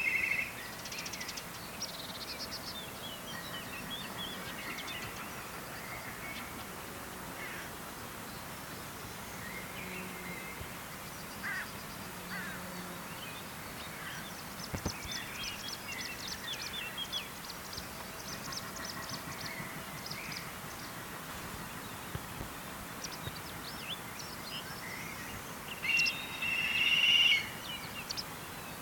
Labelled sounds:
Black Kite (Milvus migrans)
- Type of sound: song